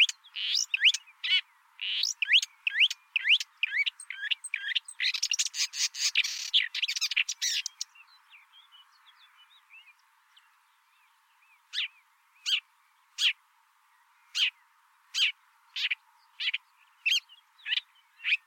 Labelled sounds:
Marsh Warbler (Acrocephalus palustris)
- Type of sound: song